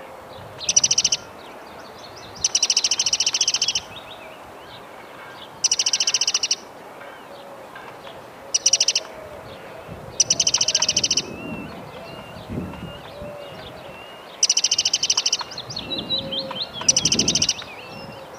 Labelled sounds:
Eurasian Wren (Troglodytes troglodytes)
- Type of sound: song